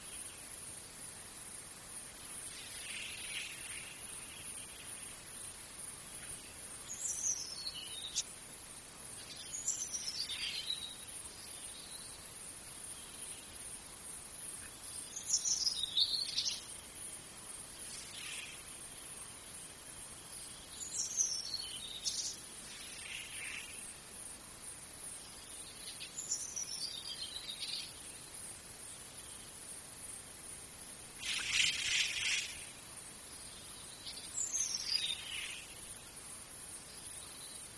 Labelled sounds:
Fulvous-chested Jungle Flycatcher (Cyornis olivaceus)
- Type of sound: song